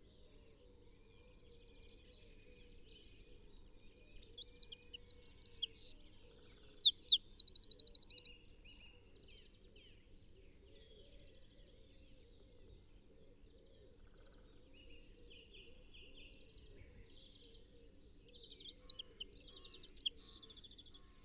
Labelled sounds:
Eurasian Wren (Troglodytes troglodytes)
- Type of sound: song